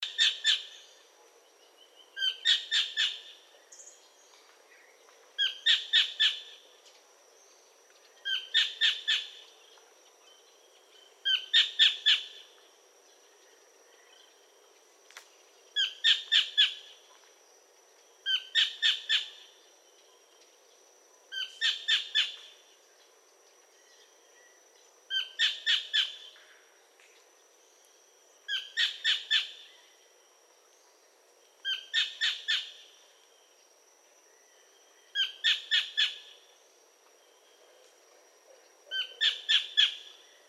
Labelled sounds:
Collared Kingfisher (Todiramphus chloris)
- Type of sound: call
- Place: Ban Bang Pat Mangroves, Sri Phang Nga Province, Thailand
- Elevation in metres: 10
- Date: 2015-02-09 08:30